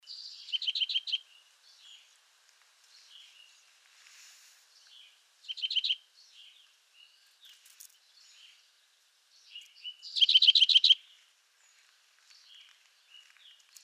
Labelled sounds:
Olive Warbler (Peucedramus taeniatus)
- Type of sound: call, song
- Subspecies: arizonae
- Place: Mesa El Campanero, Yécora, Sonora, Mexico
- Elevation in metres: 2100
- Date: 2018-05-16 09:20